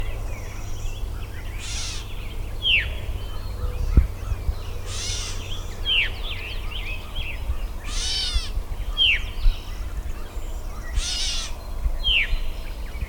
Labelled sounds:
Veery (Catharus fuscescens)
- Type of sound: call
- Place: Michigan, Port Huron SGA, United States
- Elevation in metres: 250
- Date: 2008-05-29